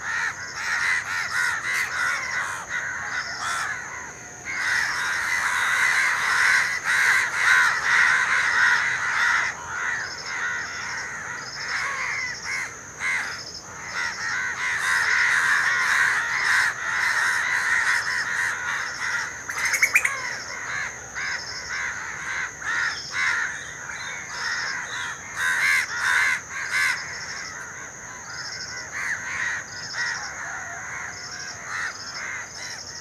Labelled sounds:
House Crow (Corvus splendens)
- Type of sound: flight call